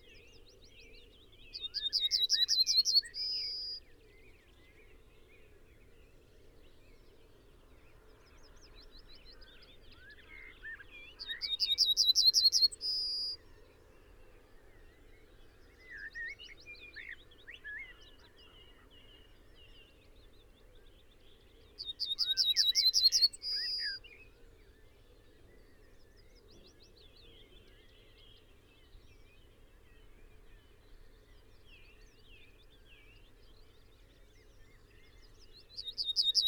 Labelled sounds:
Yellowhammer (Emberiza citrinella)
- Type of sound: song